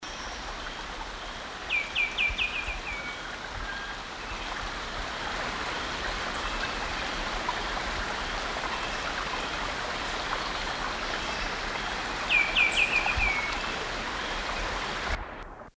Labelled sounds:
White-winged Becard (Pachyramphus polychopterus)
- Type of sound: song
- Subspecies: dorsalis
- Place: La Suiza (SFF Otun/Quimbaya), corregimiento La Florida, Pereira, Risaralda, Colombia
- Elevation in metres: 1700
- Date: 1999-03-19 08:00